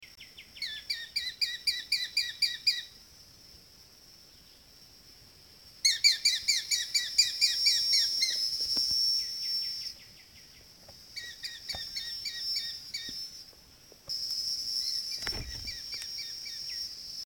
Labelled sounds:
Rufous-thighed Hawk (Accipiter erythronemius)
- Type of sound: song
- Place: Pão de Açúcar, Alagoas, Brazil
- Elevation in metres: 90
- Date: 2013-03-04 06:00